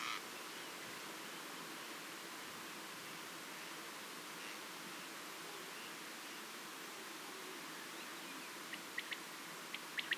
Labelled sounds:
Common Quail (Coturnix coturnix)
- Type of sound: song